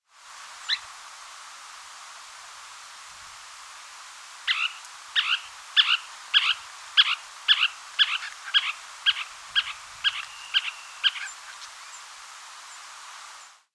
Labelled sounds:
Puna Tapaculo (Scytalopus simonsi)
- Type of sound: call, song
- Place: Abra Malaga area, Cuzco, Peru
- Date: 2009-08-02 08:00
- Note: ID certainty 100%. (Archiv. tape 547 side A track 168 seq. A)